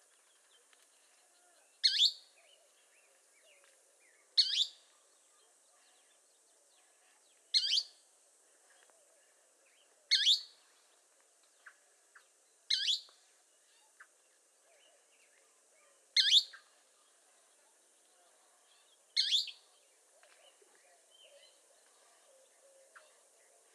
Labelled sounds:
Thick-billed Kingbird (Tyrannus crassirostris)
- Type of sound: call